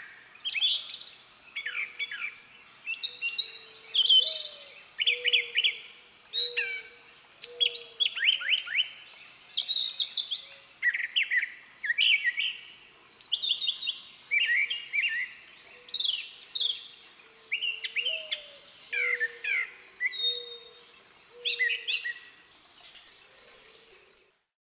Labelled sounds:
Brown Thrasher (Toxostoma rufum)
- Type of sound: song